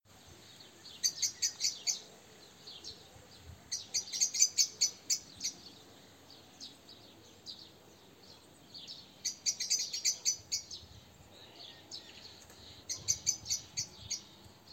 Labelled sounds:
Common Blackbird (Turdus merula)
- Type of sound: alarm call
- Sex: male
- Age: juvenile
- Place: Cuenca Alta del Manzanares (near Soto del Real), Madrid, Comunidad de Madrid, Spain
- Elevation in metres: 950
- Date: 2020-05-22 18:00
- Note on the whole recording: Disputa entre tres ejemplares. Grabado en urbanización de baja densidad de población con abundante arbolado. Grabación amplificada